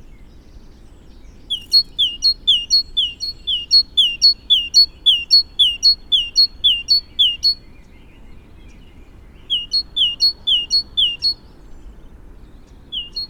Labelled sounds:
Great Tit (Parus major)
- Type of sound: song